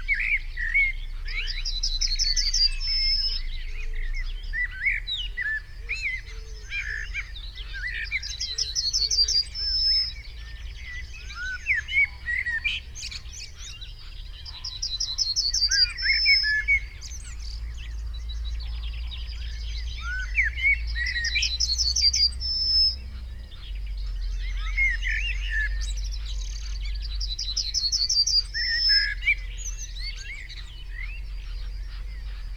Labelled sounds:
Yellowhammer (Emberiza citrinella)
- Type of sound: song